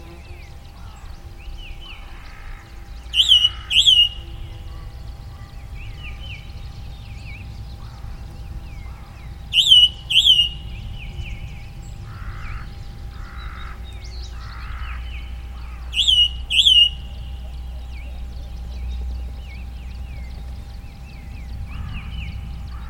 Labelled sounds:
Snowy-cheeked Laughingthrush (Ianthocincla sukatschewi)
- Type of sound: song
- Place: Aba Zangzuqiangzuzizhizhou, Sichuan Sheng, China
- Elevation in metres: 3200
- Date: 2016-06-21 08:00